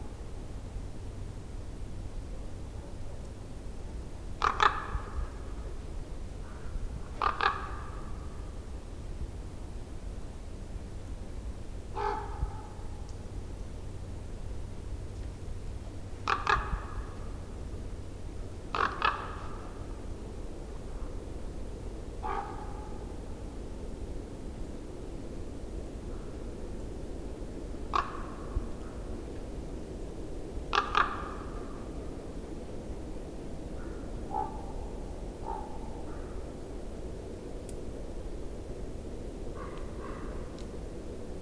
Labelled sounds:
Northern Raven (Corvus corax)